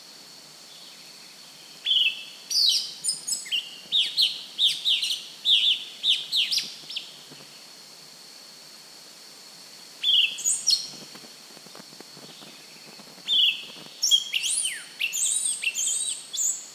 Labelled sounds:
Yellow-legged Thrush (Turdus flavipes)
- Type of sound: song